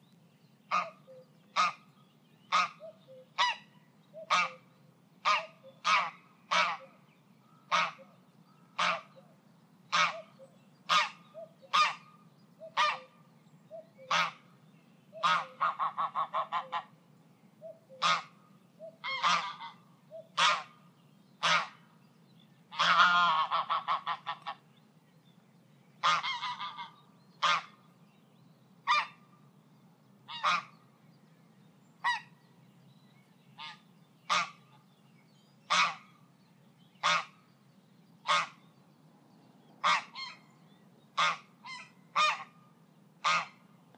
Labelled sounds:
Greylag Goose (Anser anser)
- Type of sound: call
- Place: Landkreis Dahme-Spreewald (near Heidesee), Brandenburg, Germany
- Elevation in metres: 30
- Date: 2022-06-22 05:25